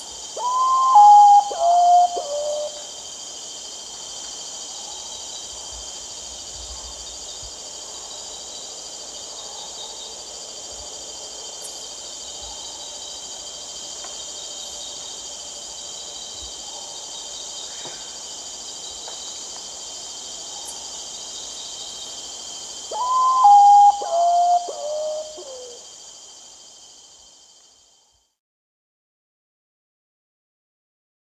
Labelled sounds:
Common Potoo (Nyctibius griseus)
- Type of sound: song